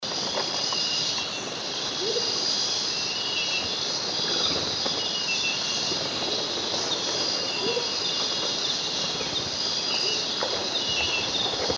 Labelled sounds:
Amazonian Motmot (Momotus momota)
- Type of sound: dawn song
- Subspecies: microstephanus
- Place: Pastaza: Kapawi area, left bank Río Pastaza, Ecuador
- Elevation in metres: 200
- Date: 1996-10-25 5:36